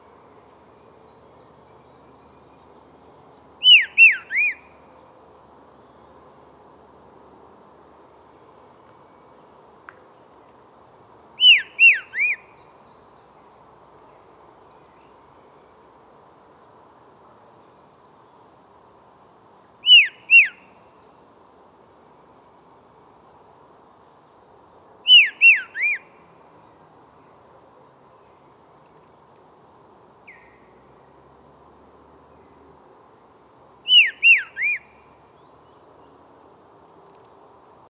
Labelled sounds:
Dusky Robin (Melanodryas vittata)
- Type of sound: song